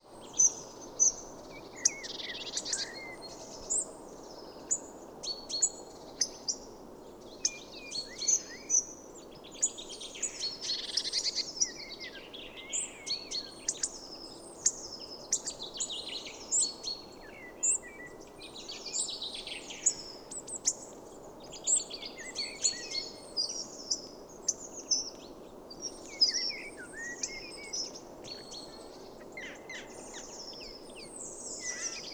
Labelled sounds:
Hawfinch (Coccothraustes coccothraustes)
- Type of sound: call
- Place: Baggböle, Umeå, Västerbottens län, Sweden
- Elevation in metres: 10
- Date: 2018-04-04 07:00